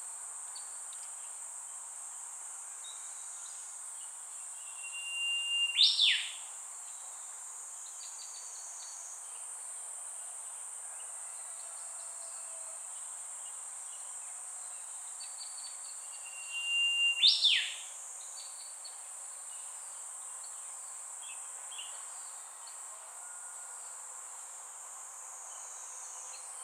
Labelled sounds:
Brown-flanked Bush Warbler (Horornis fortipes)
- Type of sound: song